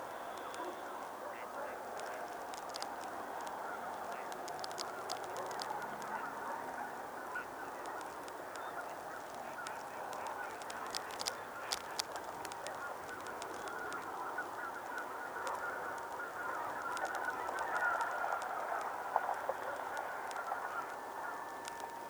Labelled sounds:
Greater White-fronted Goose (Anser albifrons)
- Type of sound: nocturnal flight call
- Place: Stepnoy, Sozak, South Kazakhstan Province, Kazakhstan
- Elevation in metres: 260
- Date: 2022-04-01 23:47